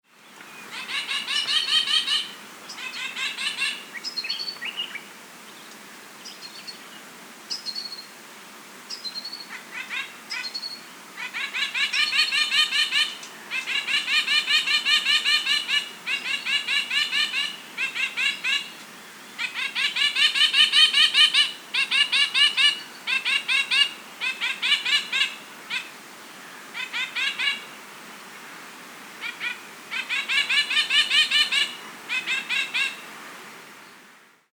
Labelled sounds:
Yellow-bellied Greenbul (Chlorocichla flaviventris)
- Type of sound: call
- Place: Umlalazi NR, Mtunzini, KwaZulu-Natal, South Africa
- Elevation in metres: 20
- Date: 2016-04-10 07:30
- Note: Moaning, complaining calls from a single bird in coastal forest